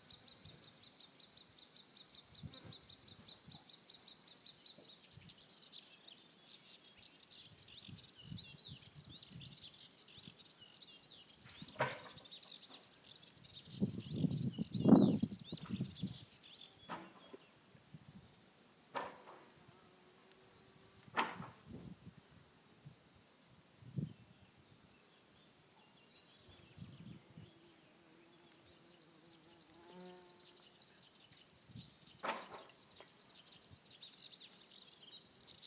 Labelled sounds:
Melodious Warbler (Hippolais polyglotta)
- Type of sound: song